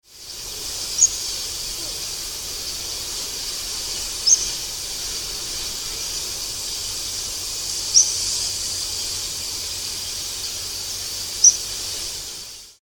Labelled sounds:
Water Pipit (Anthus spinoletta)
- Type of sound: call
- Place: Bjärred, Lomma Municipality, Skåne län, Sweden
- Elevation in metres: 0
- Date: 2020-11-01 08:33